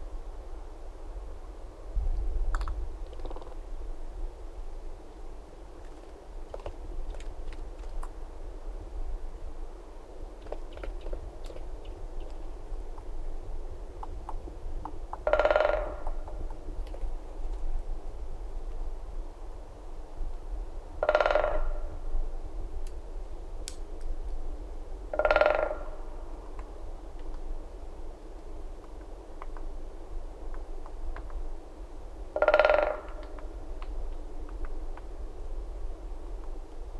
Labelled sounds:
Great Spotted Woodpecker (Dendrocopos major)